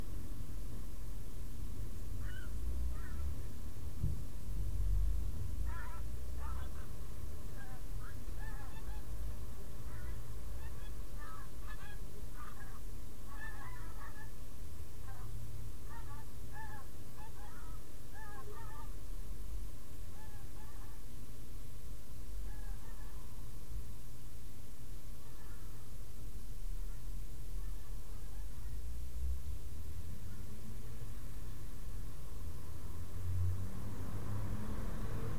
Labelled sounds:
Pink-footed Goose (Anser brachyrhynchus)
- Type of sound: flight call, nocturnal flight call
- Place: Great Britain (near Hunmanby), North Yorkshire, England, United Kingdom
- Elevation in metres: 60
- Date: 2019-10-21 21:30